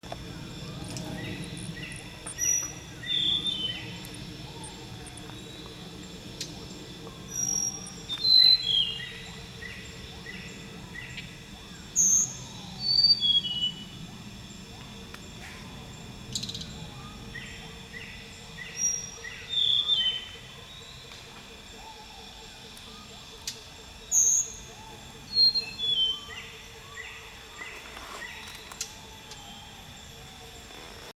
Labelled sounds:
Grey-chested Jungle Flycatcher (Cyornis umbratilis)
- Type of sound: call, song
- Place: Panti Bird Sanctuary, Johor, Malaysia
- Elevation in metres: 250
- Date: 2009-05-09 07:00